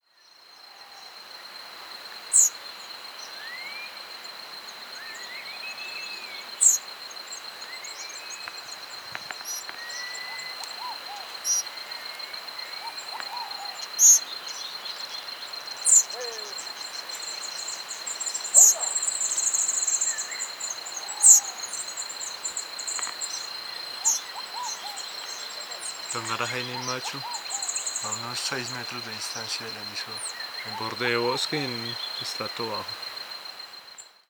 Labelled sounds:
Black-capped Tanager (Stilpnia heinei)
- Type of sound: song
- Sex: male
- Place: Antioquia, Municipio de Yarumal, Vereda Corcovado, carretera entre el Alto de Ventanas y el Cedro, Finca Villa Nueva., Colombia
- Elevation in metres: 2100
- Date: 2013-05-24 06:22
- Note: Macho a 6m del mic. .Reference:OHMYA _0515